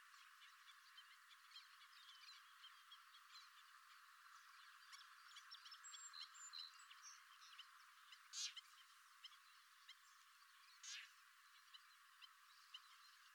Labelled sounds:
Song Sparrow (Melospiza melodia)
- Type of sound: song